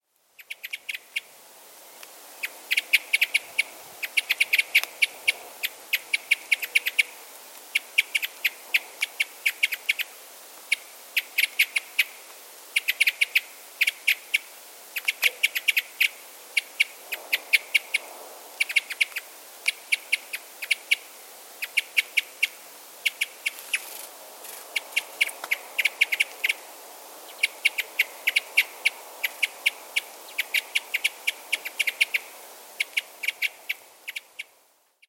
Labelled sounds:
Parrot Crossbill (Loxia pytyopsittacus)
- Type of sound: alarm call
- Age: juvenile
- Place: Levanger, Nord-Trøndelag, Norway
- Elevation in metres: 260
- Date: 2017-04-26 07:00